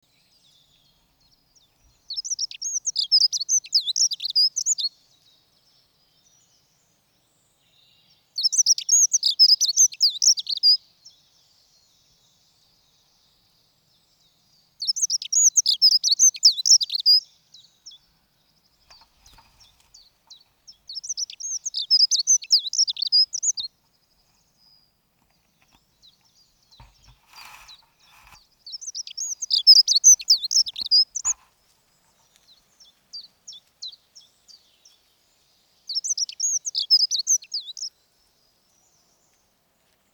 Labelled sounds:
Dunnock (Prunella modularis)
- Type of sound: song
- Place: Forêt Domaniale d'Ermenonville (near Fontaine-Chaalis), Oise, Picardy, France
- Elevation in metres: 80
- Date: 1993-04-11 11:00